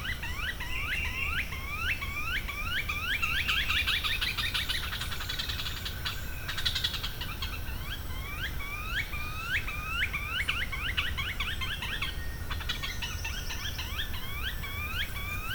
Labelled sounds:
Northern Barred Woodcreeper (Dendrocolaptes sanctithomae)
- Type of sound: song